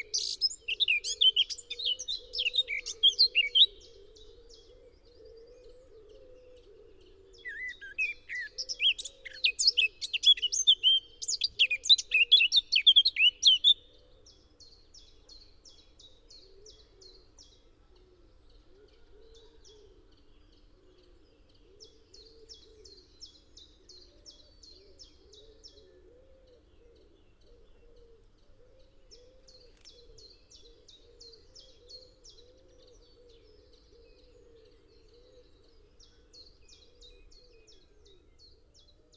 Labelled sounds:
Eurasian Blackcap (Sylvia atricapilla)
- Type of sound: song